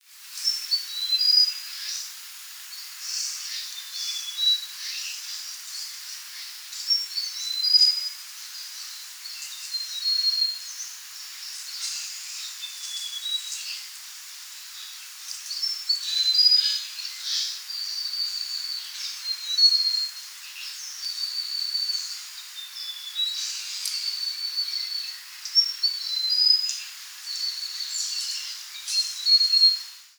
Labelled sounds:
Mountain Tailorbird (Phyllergates cucullatus)
- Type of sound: song
- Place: Shunde, Foshan, China
- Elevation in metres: 0